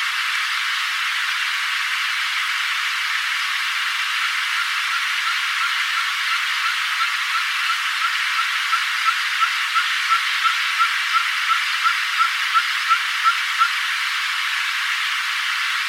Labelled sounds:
Ferruginous Pygmy Owl (Glaucidium brasilianum)